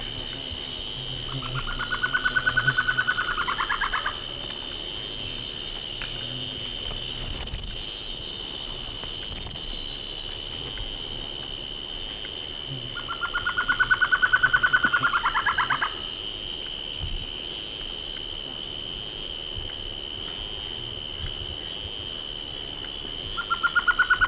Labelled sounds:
Amazonian Antshrike (Thamnophilus amazonicus)
- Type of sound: song
- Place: Noel Kempff Mercado National Park, Los Fierros, Bolivia
- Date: 2002-11-04 07:09
- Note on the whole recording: Perch height 4 m. Distance to mike: 17 m. series of five male songs. Habitat: Evergreen lowland forest, Terra firme forest. Ref: NKM04A568